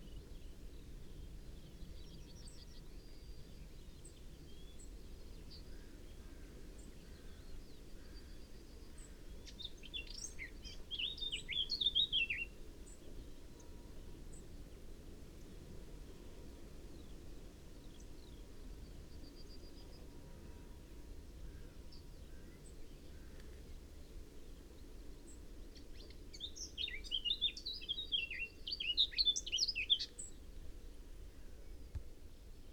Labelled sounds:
Eurasian Blackcap (Sylvia atricapilla)
- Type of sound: song